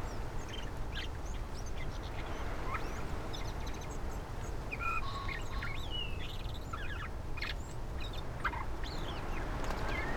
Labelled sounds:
Common Blackbird (Turdus merula)
- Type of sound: subsong